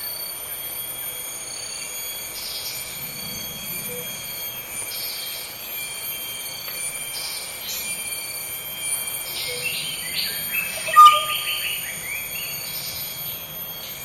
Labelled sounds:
Malayan Black Magpie (Platysmurus leucopterus)